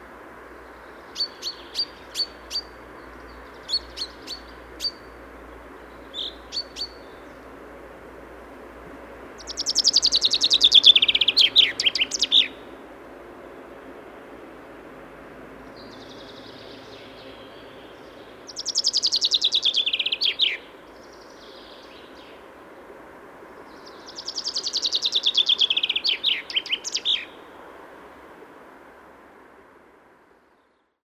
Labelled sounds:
Common Chaffinch (Fringilla coelebs)